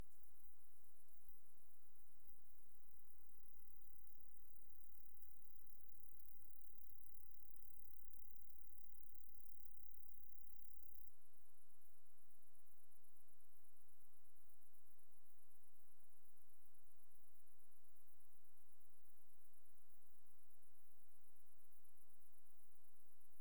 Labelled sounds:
Roesel’s Bush-cricket (Roeseliana roeselii)
- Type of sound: calling song
- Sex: male
- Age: adult
- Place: Vaals, Vijlen, Netherlands
- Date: 2023-09-02 22:07